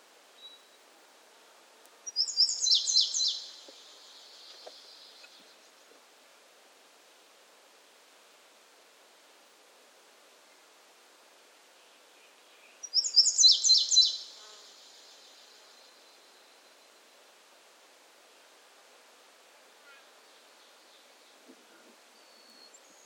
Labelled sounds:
Indigo Bunting (Passerina cyanea)
- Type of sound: song